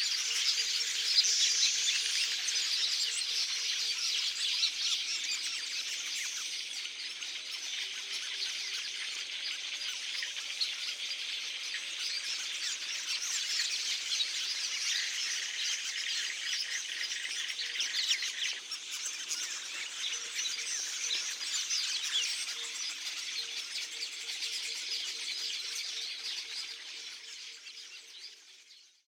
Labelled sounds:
Vieillot's Black Weaver (Ploceus nigerrimus)
- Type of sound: call